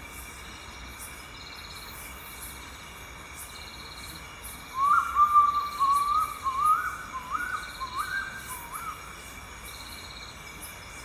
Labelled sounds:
Oriental Bay Owl (Phodilus badius)
- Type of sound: song